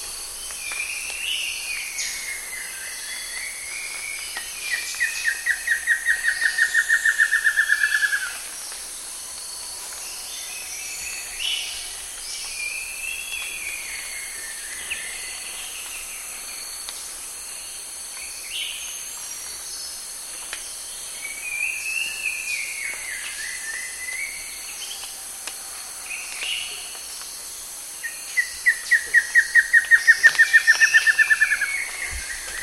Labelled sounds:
Scarlet-rumped Trogon (Harpactes duvaucelii)
- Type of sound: song